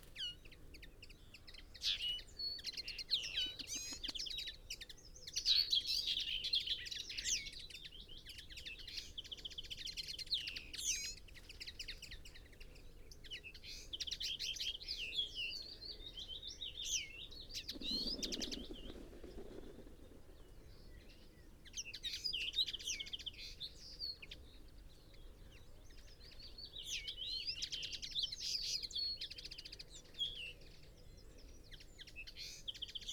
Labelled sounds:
Common Linnet (Linaria cannabina)
- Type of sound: song